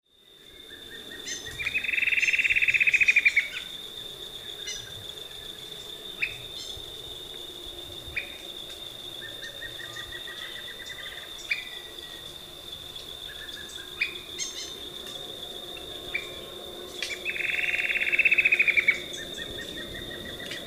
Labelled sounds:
Black-capped Antwren (Herpsilochmus atricapillus)
- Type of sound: song
- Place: Goiatuba, Goiás, Brazil
- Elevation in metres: 440
- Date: 2015-06-08 09:00